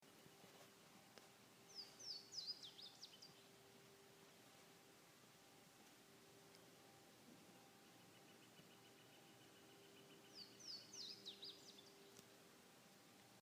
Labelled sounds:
Louisiana Waterthrush (Parkesia motacilla)
- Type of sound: song
- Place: Black Creek Wilderness Area, Perry County, Mississippi, United States
- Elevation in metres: 40
- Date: 2014-03-19 08:30
- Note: Bird responded to playback of it's call and flew by briefly. Was confirmed by comparing song to recordings. On territory along small tributary in the wilderness area. Call is completely unaltered; made with iPhone